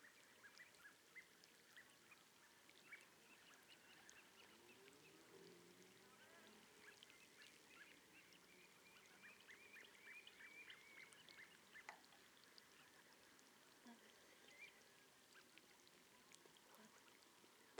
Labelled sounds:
Common Ringed Plover (Charadrius hiaticula)